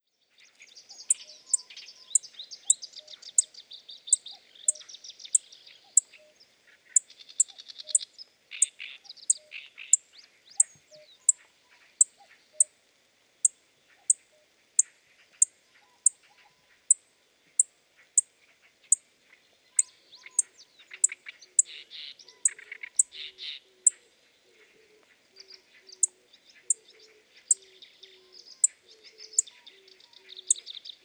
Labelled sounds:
Black-faced Bunting (Emberiza spodocephala)
- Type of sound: alarm call
- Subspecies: spodocephala
- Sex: male
- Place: Muraviovka Park, Russian Federation
- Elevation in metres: 120
- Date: 2016-05-25 12:53